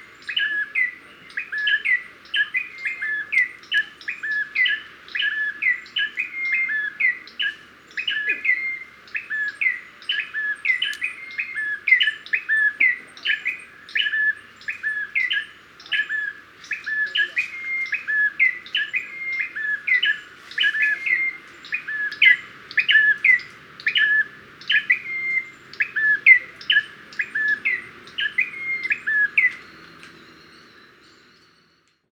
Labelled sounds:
Rufous-tailed Tailorbird (Orthotomus sericeus)
- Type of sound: song